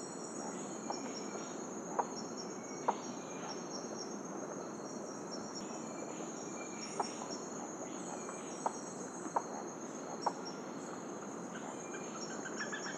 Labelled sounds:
Chestnut-breasted Malkoha (Phaenicophaeus curvirostris)